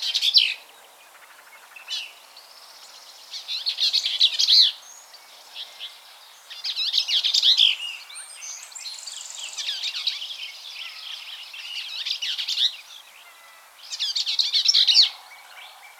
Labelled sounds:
Bell's Vireo (Vireo bellii)
- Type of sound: song